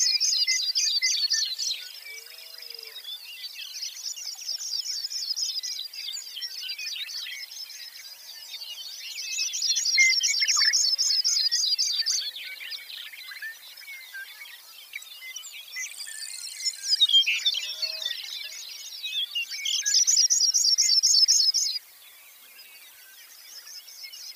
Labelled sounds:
Sprague's Pipit (Anthus spragueii)
- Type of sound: flight song